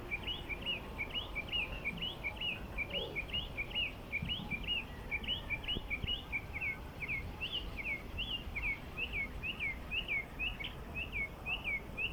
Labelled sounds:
African Thrush (Turdus pelios)
- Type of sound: song